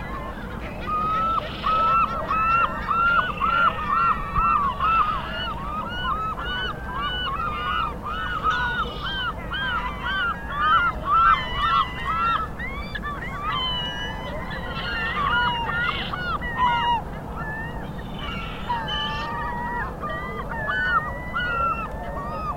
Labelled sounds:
Glaucous-winged Gull (Larus glaucescens)
- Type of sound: call